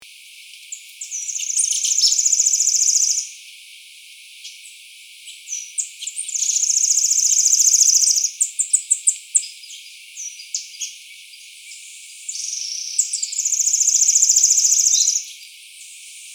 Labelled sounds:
Grey-mantled Wren (Odontorchilus branickii)
- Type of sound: song
- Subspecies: branickii
- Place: Parque Nacional Podocarpus, sector Rio Bombuscaro, Zamora-Chinchipe, Ecuador
- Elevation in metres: 1000
- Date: 2007-12-21 11:00
- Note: I believe the high-pitched calls on this cut are also from this species